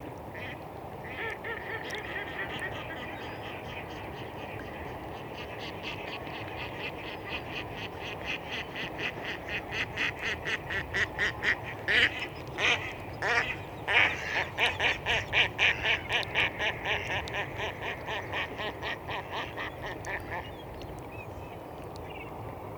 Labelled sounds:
Mallard (Anas platyrhynchos)
- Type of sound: alarm call, flight call
- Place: Great Britain (near Beningbrough), North Yorkshire, England, United Kingdom
- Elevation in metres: 10
- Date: 2021-11-22 06:30